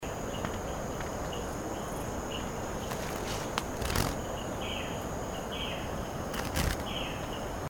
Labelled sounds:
Geoffroy's Daggerbill (Schistes geoffroyi)
- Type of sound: song
- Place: San Pedro (i.e. Cock of the Rock Lodge), Manu Road (1500-1700), Peru
- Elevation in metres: 1200
- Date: 2011-11-11 08:00